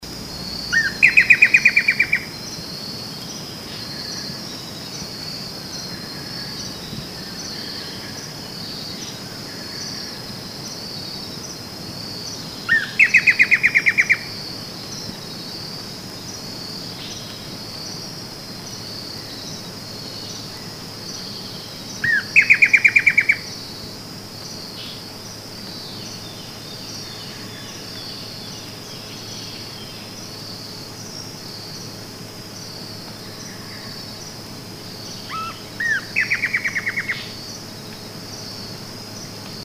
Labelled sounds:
Blackish Antbird (Cercomacroides nigrescens)
- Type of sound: song
- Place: Left bank of Rio Teles Pires, Paranaita, Mato Grosso, Brazil
- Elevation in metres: 190
- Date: 2009-06-02 05:45
- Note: couple in the forest edge, arbustive vegetation